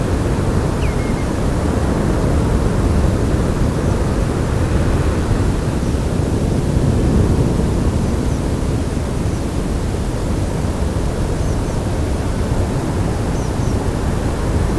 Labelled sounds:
Tree Pipit (Anthus trivialis)
- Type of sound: flight call
- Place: Ireland (near Tacumshane), Wexford, County Wexford, Ireland
- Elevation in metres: 0
- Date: 2021-09-15 06:46